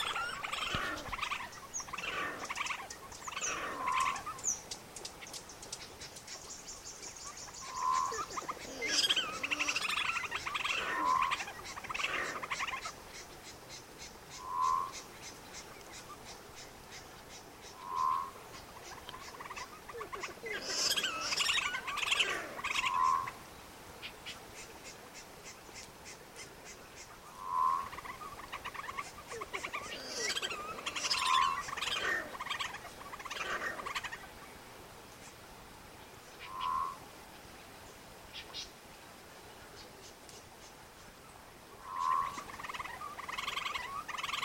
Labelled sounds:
Black Crake (Zapornia flavirostra)
- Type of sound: song
- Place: Brindavan River Camp, Zambezi River, Zambia
- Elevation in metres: 360
- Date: 2015-07-13 16:00